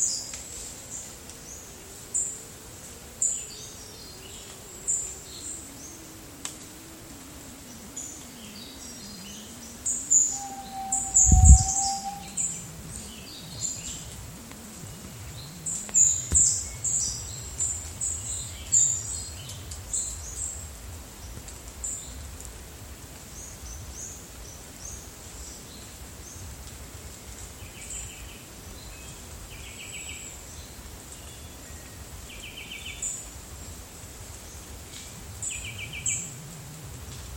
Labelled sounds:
Slaty-breasted Tinamou (Crypturellus boucardi)
- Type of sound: song